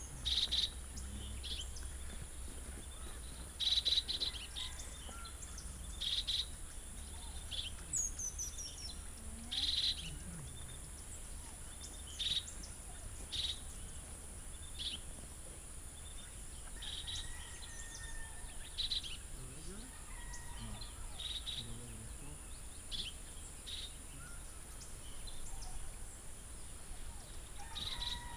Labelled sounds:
Olive-backed Euphonia (Euphonia gouldi)
- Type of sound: song
- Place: Gualaca, Gualaca, Provincia de Chiriquí, Panama
- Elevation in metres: 500
- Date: 2017-04-30 13:43
- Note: Male and female in view, foraging and singing about 3 to 4 m above our heads